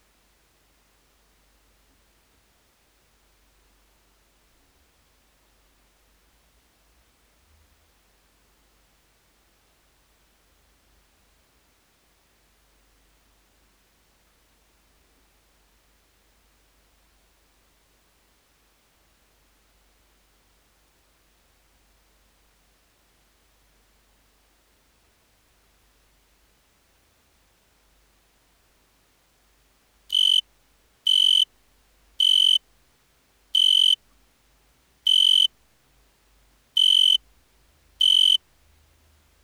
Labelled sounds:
Tree Cricket (Oecanthus pellucens)
- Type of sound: calling song